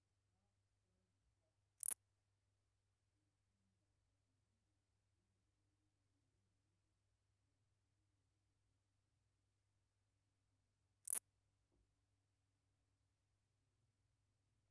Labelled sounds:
Corsican Saddle Bush-cricket (Corsteropleurus chopardi)
- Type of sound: calling song